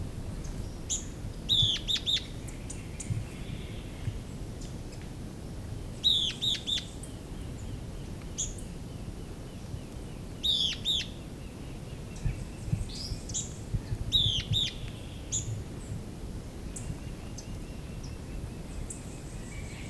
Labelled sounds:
Euler's Flycatcher (Lathrotriccus euleri)
- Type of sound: call
- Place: Botanical Garden UFJF (near Juiz de Fora), Juiz de Fora, Minas Gerais, Brazil
- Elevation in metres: 700
- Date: 2021-08-14 09:30